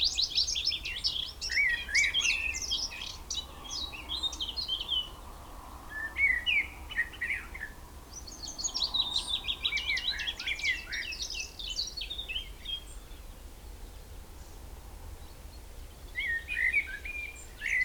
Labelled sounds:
Common Blackbird (Turdus merula)
- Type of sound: song